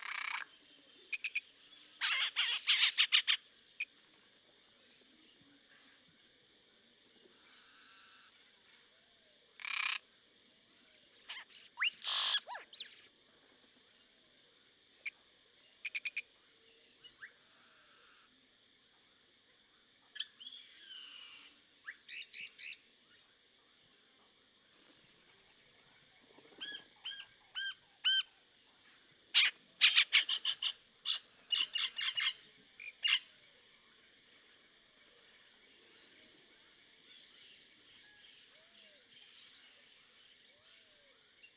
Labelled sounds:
Yellow-rumped Cacique (Cacicus cela)